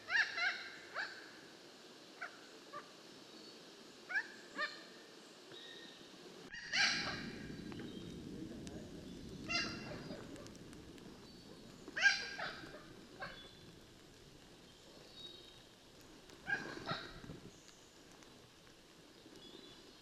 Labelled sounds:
Thick-billed Parrot (Rhynchopsitta pachyrhyncha)
- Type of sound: call